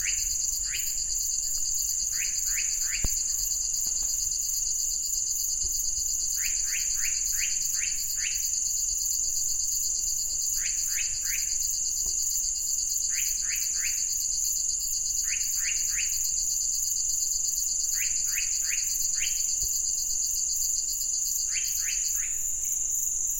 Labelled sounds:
Finsch's Rufous Thrush (Stizorhina finschi)
- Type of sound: call
- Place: Parc National de la Forêt de Taï, Ivory Coast
- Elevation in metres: 130
- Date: 2014-06-07 17:00